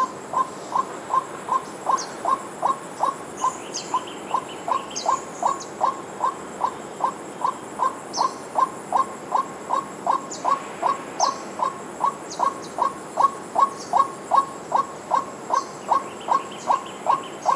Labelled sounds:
White-breasted Waterhen (Amaurornis phoenicurus)
- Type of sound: call